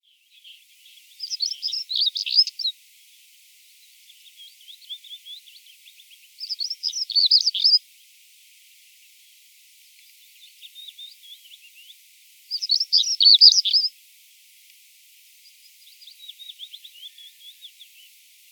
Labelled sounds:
European Stonechat (Saxicola rubicola)
- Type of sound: song
- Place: Niebuhrslust, Meldorfer Moor, Dithmarschen, Schleswig-Holstein, Germany
- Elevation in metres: 0
- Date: 2012-04-25
- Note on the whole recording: in degenerated bog with pastures, reeds, ditches and shrubs